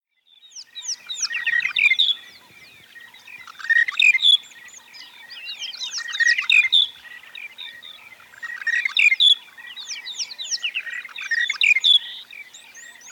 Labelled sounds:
Monotonous Lark (Mirafra passerina)
- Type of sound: song
- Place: Just N of Satara Rest Camp, Kruger National Park, Mpumalanga, South Africa
- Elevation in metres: 280
- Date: 1994-12-01 06:30